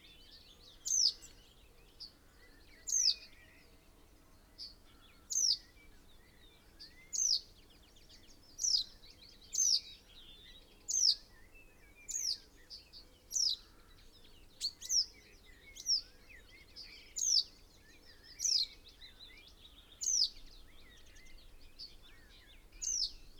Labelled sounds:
Western Yellow Wagtail (Motacilla flava)